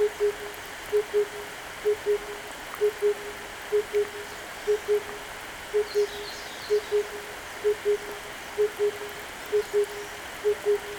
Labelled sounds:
Oriental Cuckoo (Cuculus optatus)
- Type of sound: song